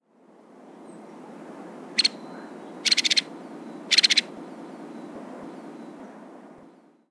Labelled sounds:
Nuttall's Woodpecker (Dryobates nuttallii)
- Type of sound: call
- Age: adult
- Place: Templeton, San Luis Obispo County, California, United States
- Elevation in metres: 260
- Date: 2022-07-26 9:17
- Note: NUWO calling from neighborhood trees. Microphone set up on roof through window ceiling vent, left to record remotely. (Sennheiser ME66 shotgun mic, Marantz PMD 661)